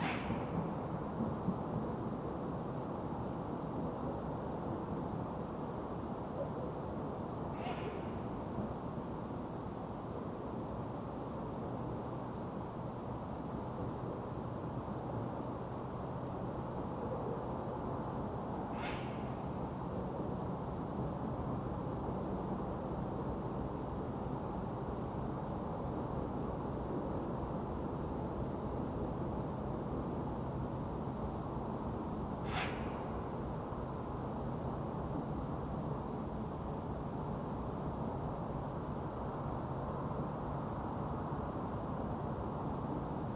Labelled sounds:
Ural Owl (Strix uralensis)
- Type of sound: call